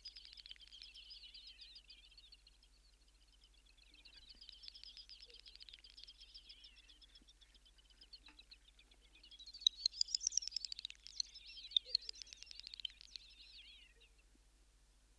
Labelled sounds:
Great Snipe (Gallinago media)